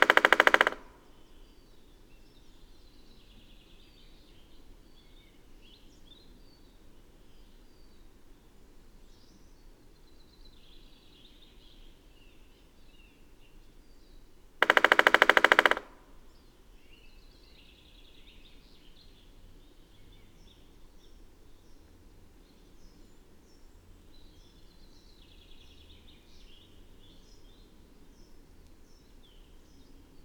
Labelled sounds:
Eurasian Three-toed Woodpecker (Picoides tridactylus)
- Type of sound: drumming